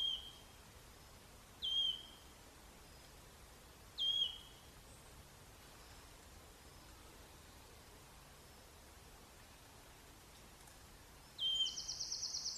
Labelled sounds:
Wood Warbler (Phylloscopus sibilatrix)
- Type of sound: call